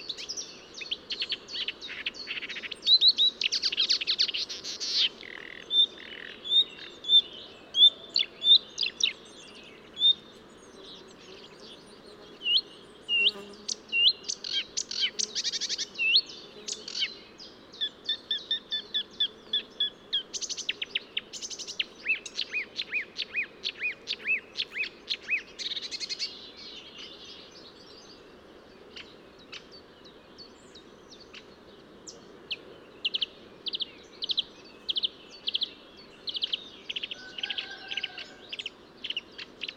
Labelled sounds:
Marsh Warbler (Acrocephalus palustris)
- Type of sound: song